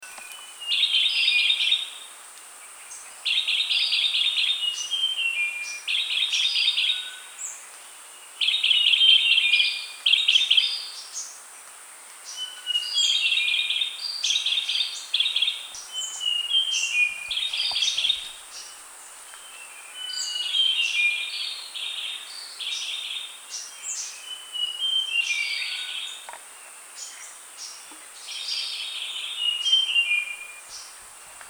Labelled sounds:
Bar-throated Apalis (Apalis thoracica)
- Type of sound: song
- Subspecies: rhodesiae
- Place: Chowo Forest patch, Nyika NP, Malawi
- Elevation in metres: 2200
- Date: 2015-12-02 10:54